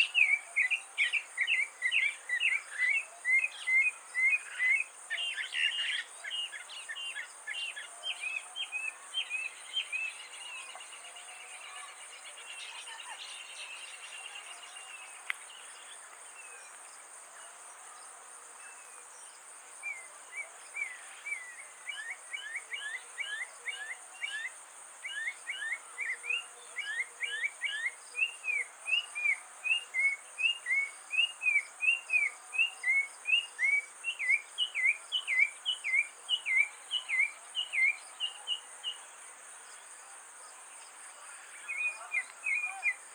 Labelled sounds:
African Thrush (Turdus pelios)
- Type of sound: song